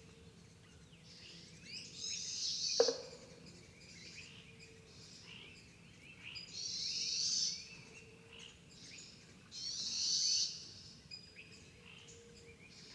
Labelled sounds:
Pale-billed Woodpecker (Campephilus guatemalensis)
- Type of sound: drumming
- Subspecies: nelsoni
- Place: Pichilingue Road, Sinaloa, Mexico
- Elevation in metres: 200
- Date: 2019-04-18 06:46